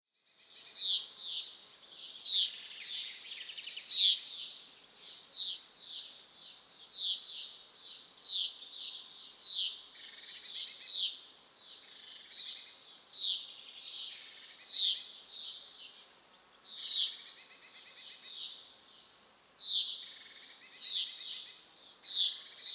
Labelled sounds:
Common Chaffinch (Fringilla coelebs)
- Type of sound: call
- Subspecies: transcaspia
- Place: Darkesh, Maneh Va Samalqan, North Khorasan Province, Iran
- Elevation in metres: 1600
- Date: 2022-04-29 15:40